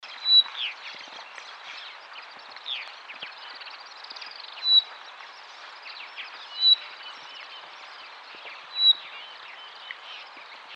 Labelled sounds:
Pygmy Batis (Batis perkeo)
- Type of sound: song
- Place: Samburu National Reserve, Samburu County, Kenya
- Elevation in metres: 950
- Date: 2018-11-18 06:16